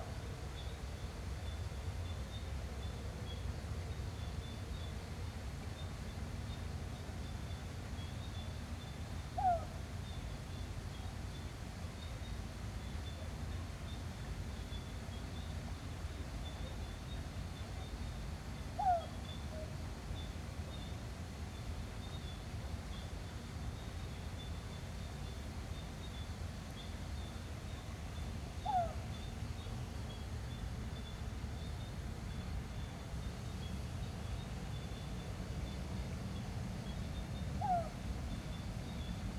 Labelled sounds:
Collared Scops Owl (Otus lettia)
- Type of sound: call